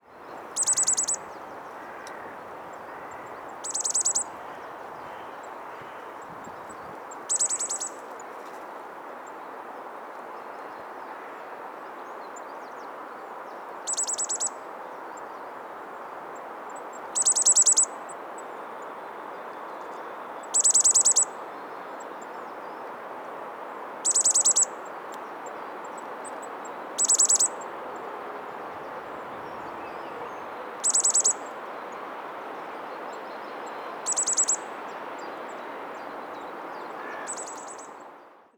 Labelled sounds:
Coal Tit (Periparus ater)
- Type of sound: call
- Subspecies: britannicus
- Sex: female, male
- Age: adult
- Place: Great Britain (near Bawsey), Norfolk, England, United Kingdom
- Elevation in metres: 10
- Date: 2023-02-25 09:00